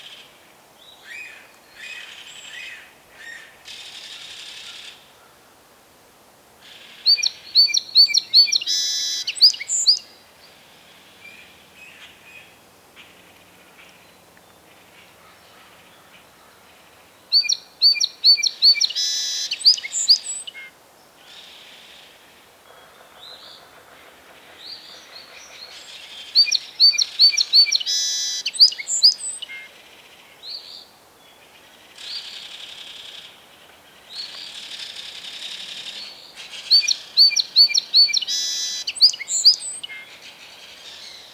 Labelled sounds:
Song Sparrow (Melospiza melodia)
- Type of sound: song